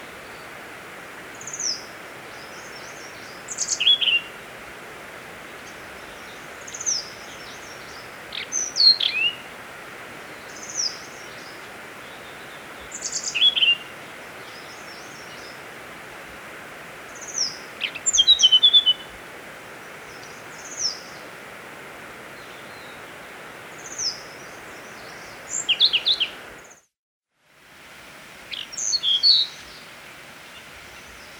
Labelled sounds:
Blue-throated Blue Flycatcher (Cyornis rubeculoides)
- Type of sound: song